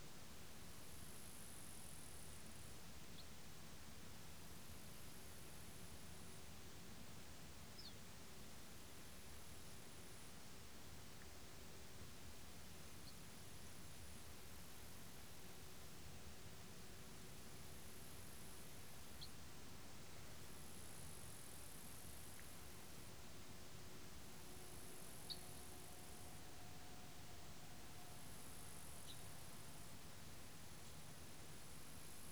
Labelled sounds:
Ortolan Bunting (Emberiza hortulana)
- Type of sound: nocturnal flight call
- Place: Arrondissement de la Rochelle (near Saint-Xandre), Charente-Maritime, Nouvelle-Aquitaine, France
- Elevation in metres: 20
- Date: 2023-08-30 03:20